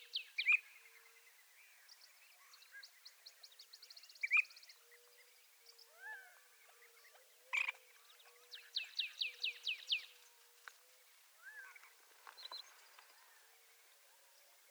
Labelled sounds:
Ash-throated Flycatcher (Myiarchus cinerascens)
- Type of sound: call